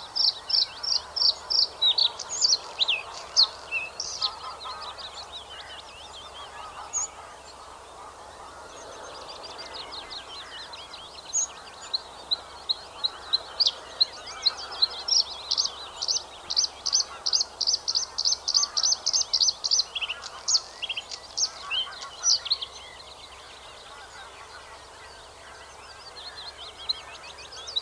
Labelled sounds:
Bluethroat (Luscinia svecica)
- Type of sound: song